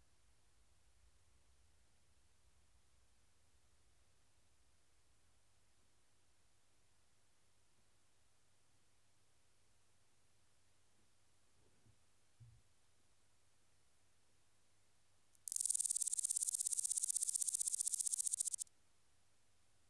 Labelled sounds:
Woodland Grasshopper (Omocestus rufipes)
- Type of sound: calling song